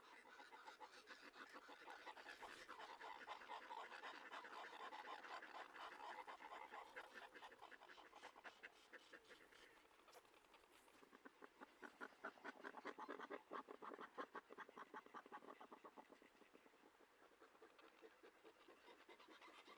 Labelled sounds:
Antarctic Petrel (Thalassoica antarctica)